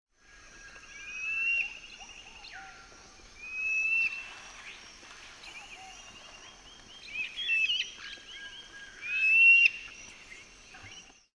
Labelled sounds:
Red-fan Parrot (Deroptyus accipitrinus)
- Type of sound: call
- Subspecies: fuscifrons
- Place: Cristalino Jungle Lodge, MT, Brazil
- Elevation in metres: 200
- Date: 2011-08-18 16:15
- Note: Natural vocalization. Unusual call